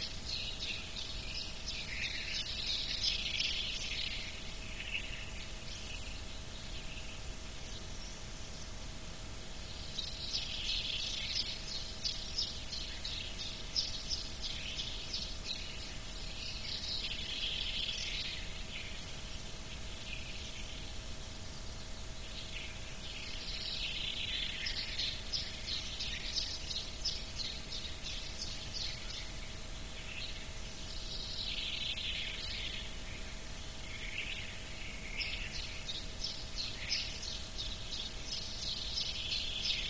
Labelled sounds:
Common Chiffchaff (Phylloscopus collybita)
- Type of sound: song